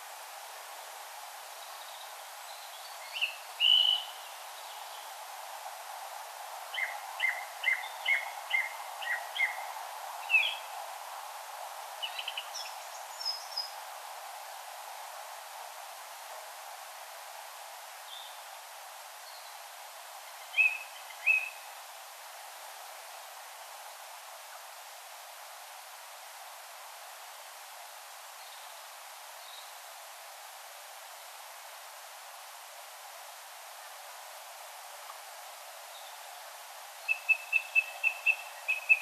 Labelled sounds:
Song Thrush (Turdus philomelos)
- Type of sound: song